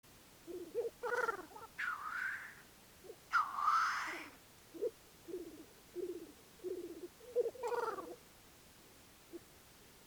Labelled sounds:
Black Grouse (Lyrurus tetrix)
- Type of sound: call, song
- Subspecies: tetrix
- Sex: male
- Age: adult
- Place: Severnyi, Gorod Cheboksary, Chuvashia Republic, Russian Federation
- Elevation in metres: 100
- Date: 2023-04-21 19:30
- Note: evening talk at sunset